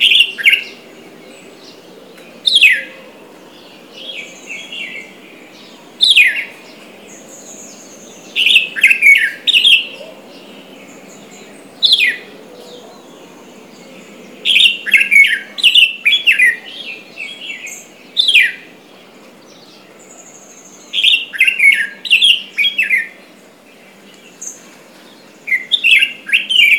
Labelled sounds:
Red-whiskered Bulbul (Pycnonotus jocosus)